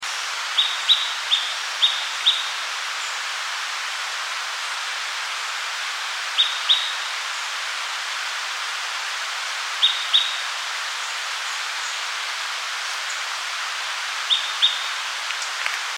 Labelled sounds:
Dark Pewee (Contopus lugubris)
- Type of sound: call
- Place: Boquete, Chiriqui, Panama
- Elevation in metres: 1600
- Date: 2012-08-12 11:00